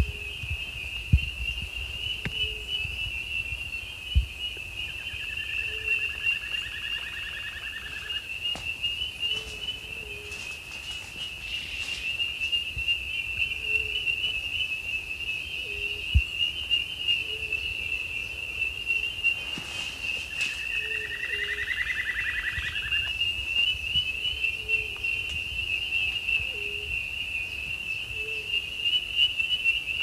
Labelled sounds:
Black-banded Woodcreeper (Dendrocolaptes picumnus)
- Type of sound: song